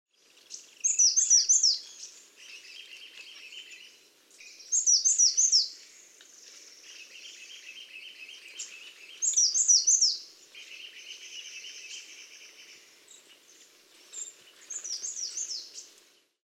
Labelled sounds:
Ashy-throated Warbler (Phylloscopus maculipennis)
- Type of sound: song
- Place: Upper Mandala road, Arrunachal Pradesh, India
- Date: 2018-04-05 12:00
- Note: Or an atypical Blyth's Leaf-warbler??